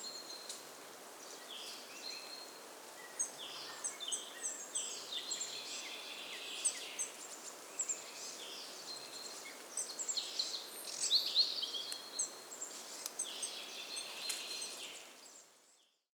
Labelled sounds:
Common Chaffinch (Fringilla coelebs)
- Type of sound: call